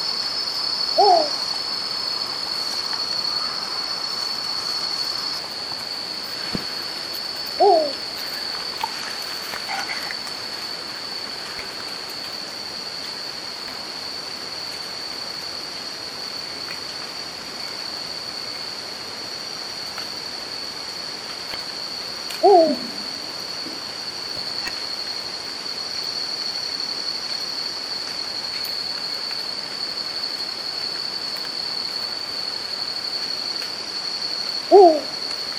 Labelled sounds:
Black-banded Owl (Strix huhula)
- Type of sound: song
- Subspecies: huhula
- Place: Goianápolis Goiás., Brazil
- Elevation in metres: 950
- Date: 2019-05-02 5:52